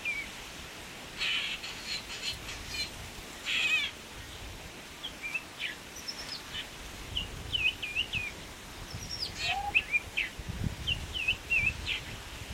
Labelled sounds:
Southern Fiscal (Lanius collaris)